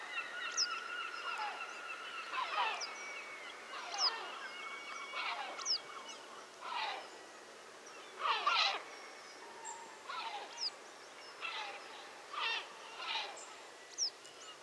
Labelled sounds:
Western Yellow Wagtail (Motacilla flava)
- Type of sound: flight call
- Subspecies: flavissima
- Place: Île-de-Sein, Finistère, Bretagne, France
- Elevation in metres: 0
- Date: 2020-08-31 07:00